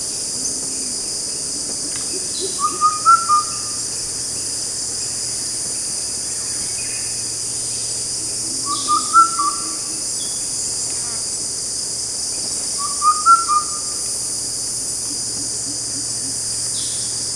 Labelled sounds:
Indian Cuckoo (Cuculus micropterus)
- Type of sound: song